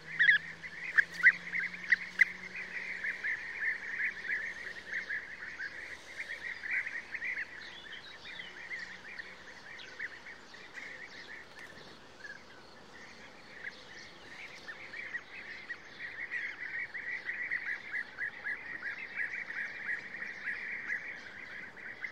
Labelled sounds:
European Bee-eater (Merops apiaster)
- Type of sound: call